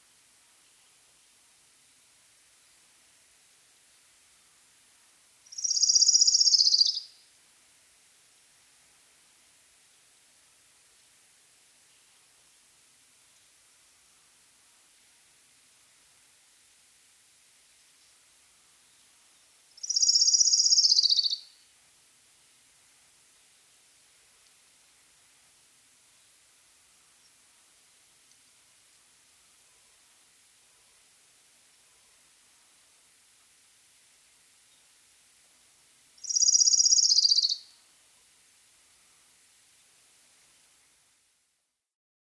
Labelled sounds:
Orange-crowned Warbler (Leiothlypis celata)
- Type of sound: song